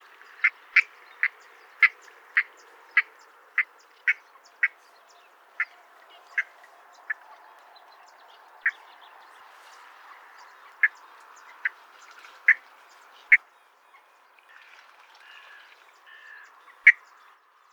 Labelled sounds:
Ferruginous Duck (Aythya nyroca)
- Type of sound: call
- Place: Grosseto, Provincia di Grosseto, Toscana, Italy
- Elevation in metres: 0
- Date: 2014-08-20 06:30